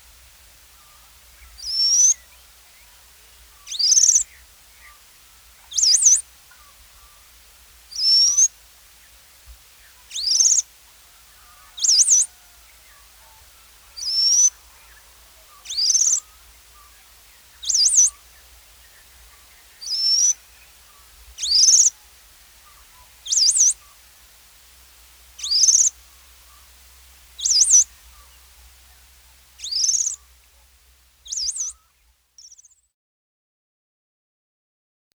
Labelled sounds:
Grey-winged Inca Finch (Incaspiza ortizi)
- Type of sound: song